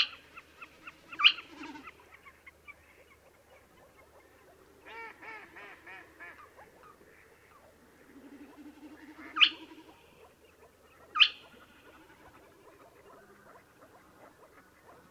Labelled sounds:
Spotted Crake (Porzana porzana)
- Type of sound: song